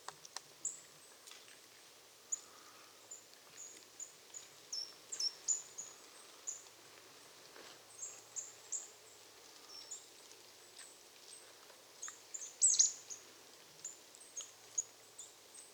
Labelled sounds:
Marsh Tit (Poecile palustris)